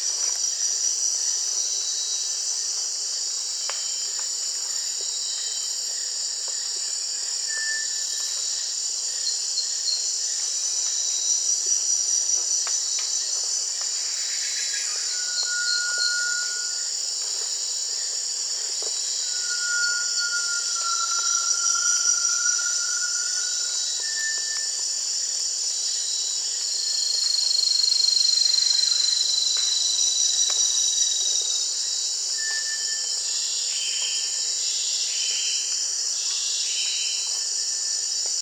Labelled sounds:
White-chested Puffbird (Malacoptila fusca)